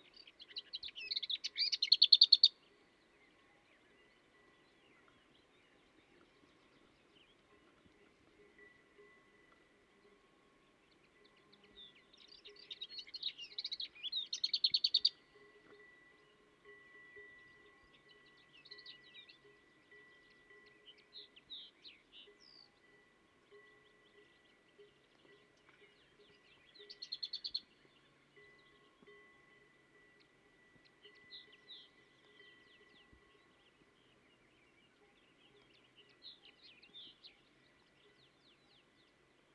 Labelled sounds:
Lesser Whitethroat (Curruca curruca)